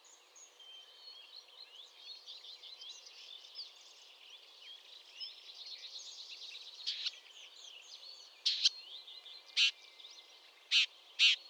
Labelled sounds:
Red-backed Shrike (Lanius collurio)
- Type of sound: call, song
- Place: Fontainebleau, Seine-et-Marne, Île-de-France, France
- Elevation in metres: 130
- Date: 2020-05-18 06:00